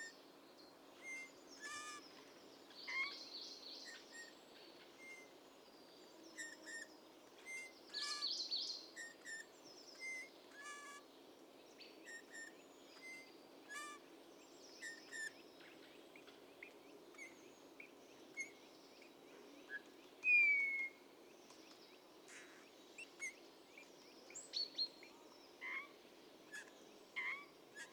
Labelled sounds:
Eurasian Bullfinch (Pyrrhula pyrrhula)